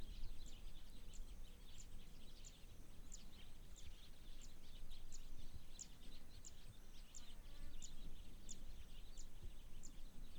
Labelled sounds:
Zitting Cisticola (Cisticola juncidis)
- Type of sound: song
- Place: Abu, Formosa, Bijagós Archipelago, Guinea-Bissau
- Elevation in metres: 0
- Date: 2018-12-05 11:30